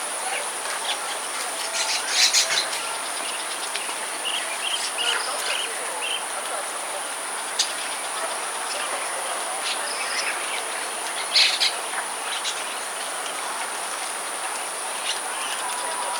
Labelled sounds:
Daurian Starling (Agropsar sturninus)
- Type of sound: call
- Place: Jurong Lake Gardens, Singapore
- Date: 2020-10-25 18:10